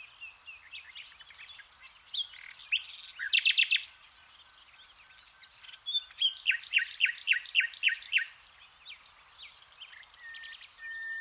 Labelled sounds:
Common Nightingale (Luscinia megarhynchos)
- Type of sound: song